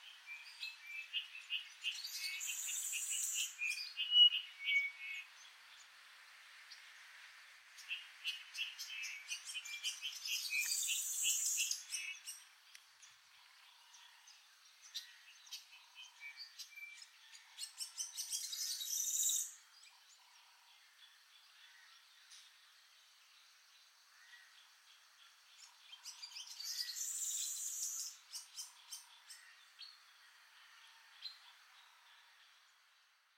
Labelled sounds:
Vieillot's Black Weaver (Ploceus nigerrimus)
- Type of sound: song